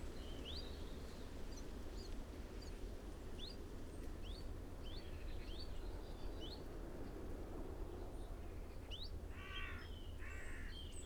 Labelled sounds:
Common Chiffchaff (Phylloscopus collybita)